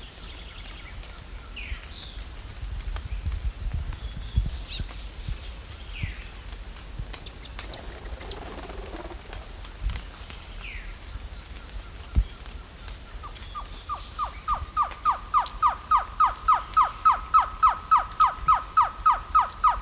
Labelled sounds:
Surucua Trogon (Trogon surrucura)
- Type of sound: song